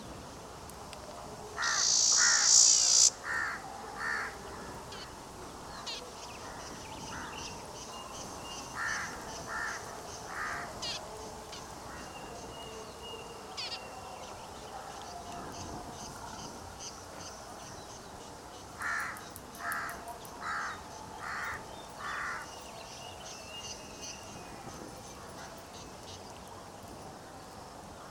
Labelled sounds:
Coastal Cisticola (Cisticola haematocephalus)
- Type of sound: call, song
- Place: Dar es Salaam, Kinondoni, Dar es Salam, Tanzania
- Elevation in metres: 0
- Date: 2019-10-26 10:00